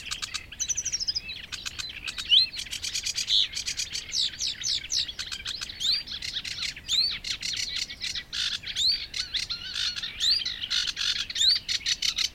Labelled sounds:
Sedge Warbler (Acrocephalus schoenobaenus)
- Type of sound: song